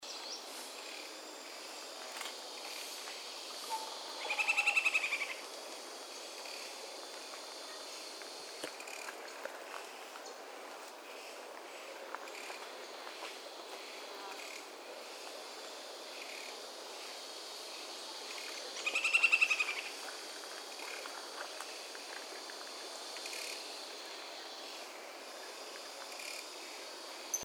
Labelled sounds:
Hook-billed Kite (Chondrohierax uncinatus)
- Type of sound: call
- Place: Peperpot plantation, Suriname
- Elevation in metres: 3
- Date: 2011-03-05 10:12
- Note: Natural calls from male perched about 12m up in Cecropia, clutching a snail. Photo: